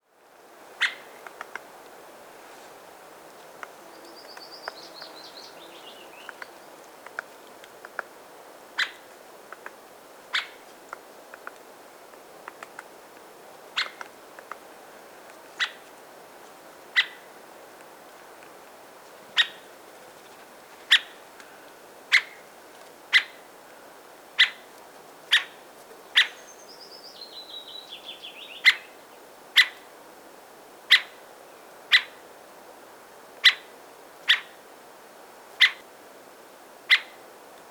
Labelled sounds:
Eurasian Three-toed Woodpecker (Picoides tridactylus)
- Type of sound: alarm call, call, pecking, wingbeats
- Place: Säippäsuo, Utajärvi, Pohjois-Pohjanmaa, Finland
- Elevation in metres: 130
- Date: 2022-05-25 06:25